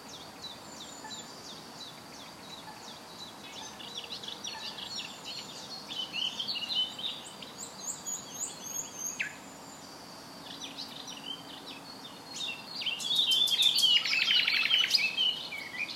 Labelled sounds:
Common Nightingale (Luscinia megarhynchos)
- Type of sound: song